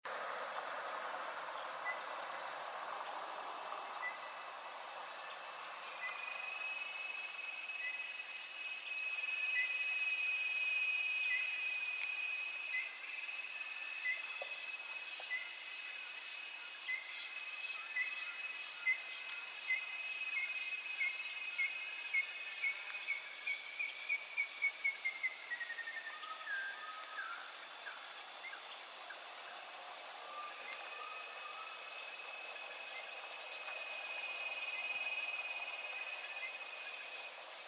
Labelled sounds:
Small-billed Tinamou (Crypturellus parvirostris)
- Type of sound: song
- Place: Interoceanica N of Puerto Maldonado, Madre de Dios, Peru
- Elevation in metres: 260
- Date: 2005-11-21 18:00
- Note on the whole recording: Natural songs from at least two unseen birds in second growth edge of grazed pasture along highway. Late afternoon